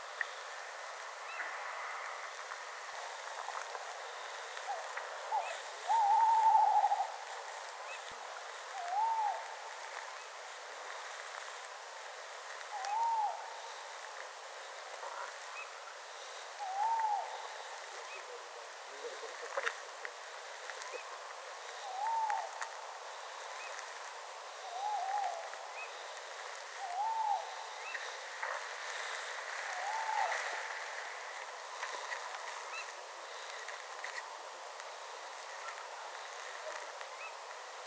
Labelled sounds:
Tawny Owl (Strix aluco)
- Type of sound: song